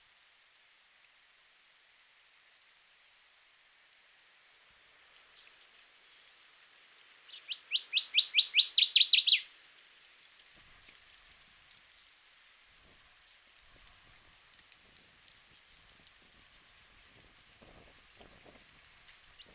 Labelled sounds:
Northern Waterthrush (Parkesia noveboracensis)
- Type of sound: song